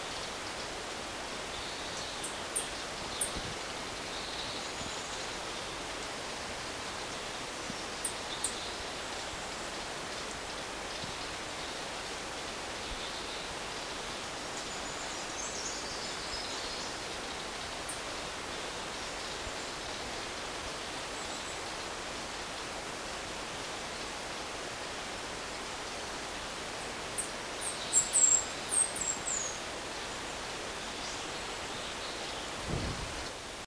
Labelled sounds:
Madagascar Yellowbrow (Crossleyia xanthophrys)
- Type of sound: song